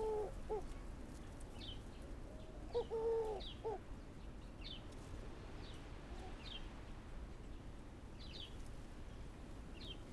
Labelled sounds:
Eurasian Collared Dove (Streptopelia decaocto)